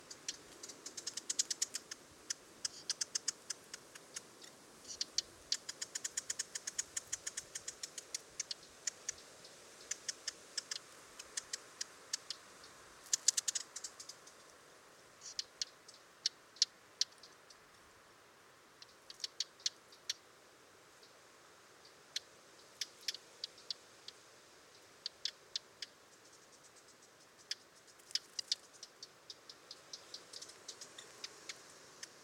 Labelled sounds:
Eastern Subalpine Warbler (Curruca cantillans)
- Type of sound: alarm call, call
- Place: Laroque-de-Fa, Aude, Occitanie, France
- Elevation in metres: 550
- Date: 2020-07-26 07:30